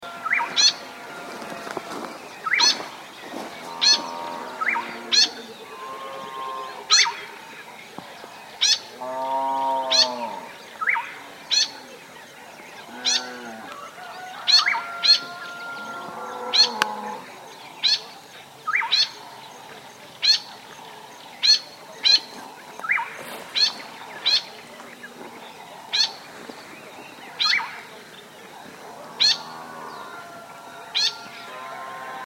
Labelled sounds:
Grey-backed Camaroptera (Camaroptera brevicaudata)
- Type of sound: call
- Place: Lake Mburo National Park, Uganda
- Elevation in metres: 1300
- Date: 2014-01-18